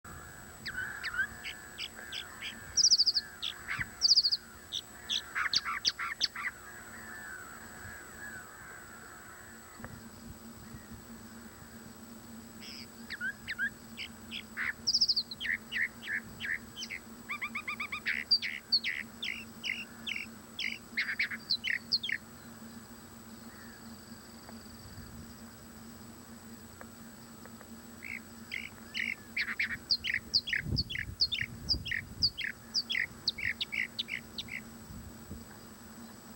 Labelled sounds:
Chalk-browed Mockingbird (Mimus saturninus)
- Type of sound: song
- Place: near Banhado do Vinte-e-Cinco - Rio Grande, Rio Grande do Sul, Brazil
- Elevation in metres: 0
- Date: 2008-07-26 16:00